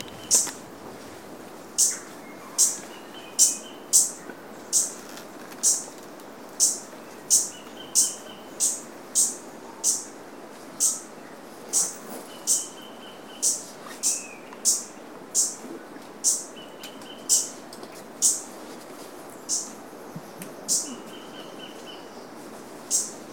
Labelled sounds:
Stitchbird (Notiomystis cincta)
- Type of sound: call
- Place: Tiritiri Matangi Island, New Zealand
- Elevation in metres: 60
- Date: 2018-11-28 14:00